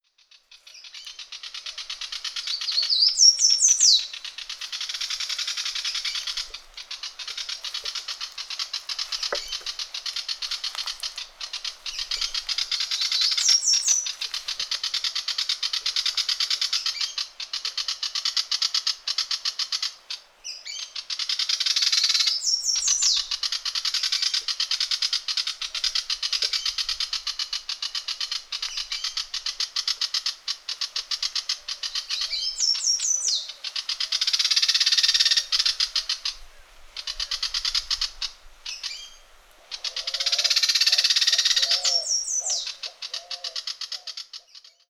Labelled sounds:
Buff-browed Foliage-gleaner (Syndactyla rufosuperciliata)
- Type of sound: alarm call, call
- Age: adult
- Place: Santo Tomé, Corrientes, Argentina
- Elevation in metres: 90
- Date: 2013-08-03 10:00